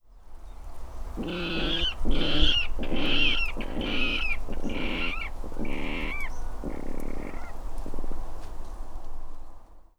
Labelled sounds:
Water Rail (Rallus aquaticus)
- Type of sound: call
- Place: Valle de Lecrín (near Padul), Granada, Andalusia, Spain
- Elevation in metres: 750
- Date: 2024-01-18 11:00